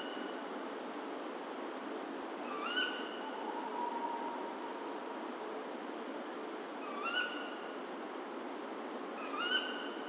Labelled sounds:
Tawny Owl (Strix aluco)
- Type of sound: call